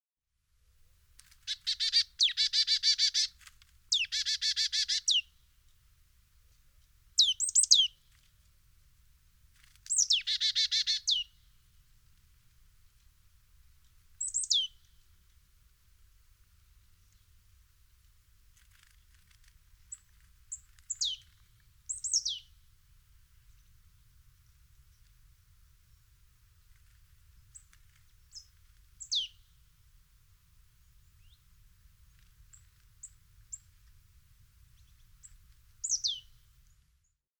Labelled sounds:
Marsh Tit (Poecile palustris)
- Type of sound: call
- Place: Treignes, Namur, Belgium
- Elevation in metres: 280
- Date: 2022-01-24 13:00